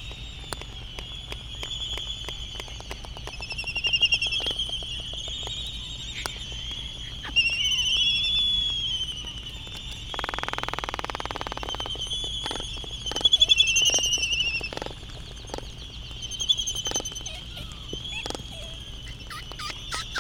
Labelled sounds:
Laysan Albatross (Phoebastria immutabilis)